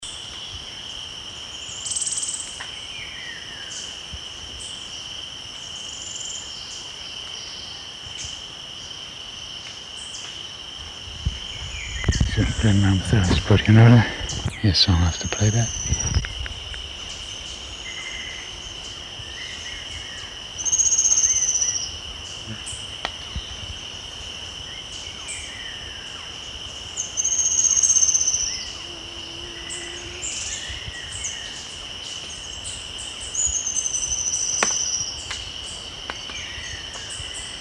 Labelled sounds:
Foothill Stipplethroat (Epinecrophylla spodionota)
- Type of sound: call, song
- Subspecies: spodionota
- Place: Zamora-Chinchipe: 1-2 km W Shaimi, Nangaritza Valley, Ecuador
- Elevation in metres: 930
- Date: 2007-03-31 08:15
- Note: First 12 s natural, rest after playback. Humid forest